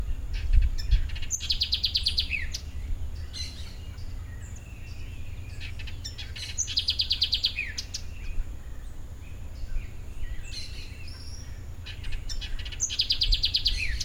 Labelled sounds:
House Wren (Troglodytes aedon)
- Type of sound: call, song
- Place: Gamboa, Colon province, Panama
- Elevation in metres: 60
- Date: 2017-03-25 06:40
- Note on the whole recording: Male was singing about 4 m from his nest. At 1:29 he flew to the nest and he and another House Wren chased and chittered at one another for about 15 seconds, then he resumed singing